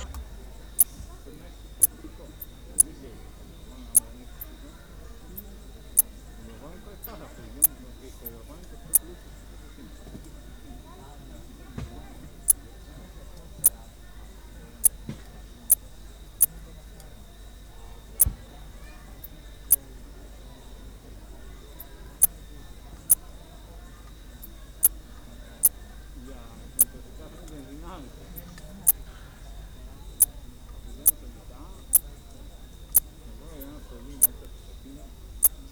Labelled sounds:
Cyclades Marbled Bush-cricket (Eupholidoptera kykladica)
- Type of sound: calling song
- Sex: male
- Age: adult
- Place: Kikladhes: Andros, north of Vourkoti (24° 52' E, 37° 52' N), coll. K.-G. Heller, M. Volleth, location: loc_HEL03015, Greece
- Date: 2005-08-08
- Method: studio recording
- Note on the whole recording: original filename: EUKY0305.wav, braunes Tier in kleinem Droso-Plastikröhrchen